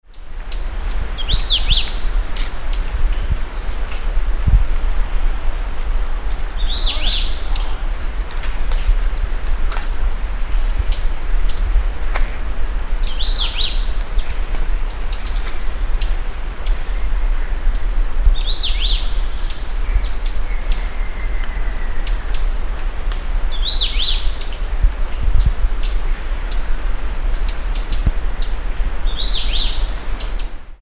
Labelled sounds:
Dusky-capped Greenlet (Pachysylvia hypoxantha)
- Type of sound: song
- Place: Pantiacolla Lodge, Manu, Madre de Dios, Peru
- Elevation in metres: 450
- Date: 2009-06-02 11:25